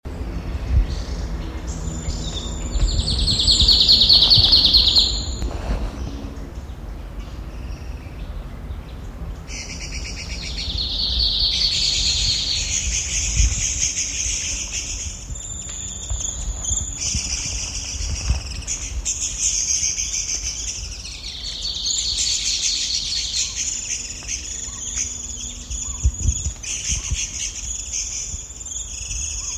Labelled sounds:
Hume's Treecreeper (Certhia manipurensis)
- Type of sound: song
- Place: Doi Inthanon, Km 37 jeep track, Thailand
- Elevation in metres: 1900
- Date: 1994-12-30 07:30
- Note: a cut in the beginning after first song to remove noice from microphone, 2/3 in the end not changed